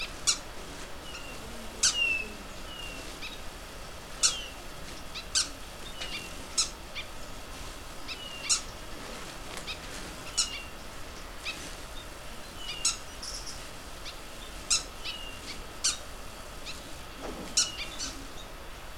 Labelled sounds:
Brazilian Ruby (Clytolaema rubricauda)
- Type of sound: call
- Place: Itatiaia National Park, Rio de Janeiro, Brazil
- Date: 2004-07-29 16:00
- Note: ID certainty 100%. (Archiv. tape 327 side A track 10 seq. A)